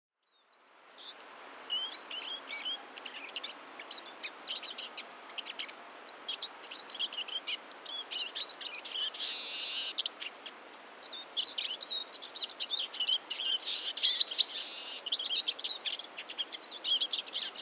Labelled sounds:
Eurasian Siskin (Spinus spinus)
- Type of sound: song
- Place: Brumunddal, Langodden, Furnesfjorden, Norway
- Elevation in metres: 120
- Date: 2020-01-16 12:48